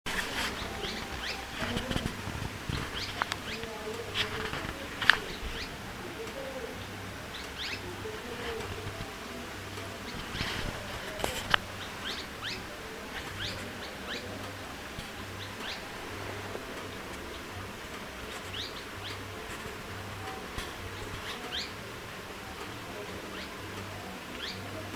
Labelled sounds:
Azara's Spinetail (Synallaxis azarae)
- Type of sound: song
- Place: Rogitama (Reserva Principe de Arcabuco), Colombia
- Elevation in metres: 2300
- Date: 2011-12-11 08:00